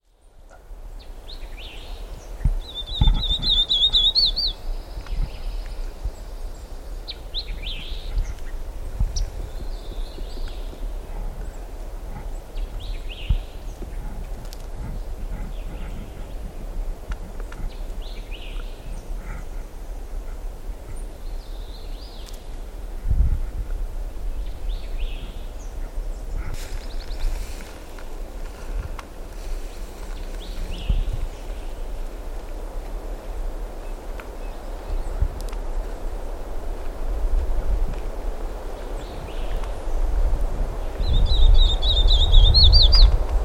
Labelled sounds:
Bahama Warbler (Setophaga flavescens)
- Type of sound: call, song
- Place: South Abaco, Bahamas
- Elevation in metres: 10
- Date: 2015-04-05 08:00